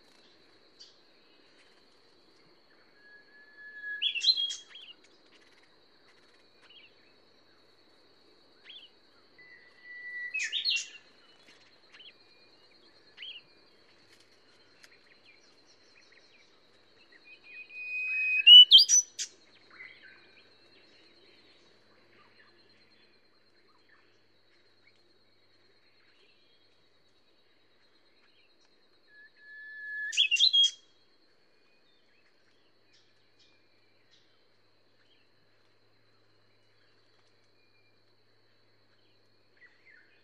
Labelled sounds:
Fiji Bush Warbler (Horornis ruficapilla)
- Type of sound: song